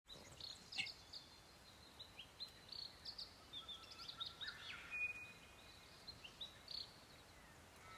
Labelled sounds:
Striated Fieldwren (Calamanthus fuliginosus)
- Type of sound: song
- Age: adult
- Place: Loongana, Central Coast Council, Tasmania, Australia
- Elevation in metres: 380
- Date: 2024-01-05 08:30
- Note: A bird calling from grassland and scrub